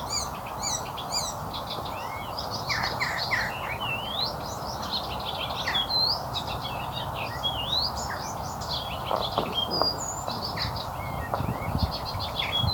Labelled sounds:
Icterine Warbler (Hippolais icterina)
- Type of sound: song